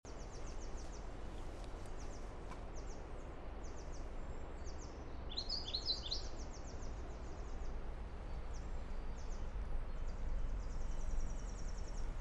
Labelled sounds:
Grey-crowned Warbler (Phylloscopus tephrocephalus)
- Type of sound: song
- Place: Hailuogou, Gongga Shan, Sichuan Sheng, China
- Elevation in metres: 2500
- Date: 2016-06-06 12:00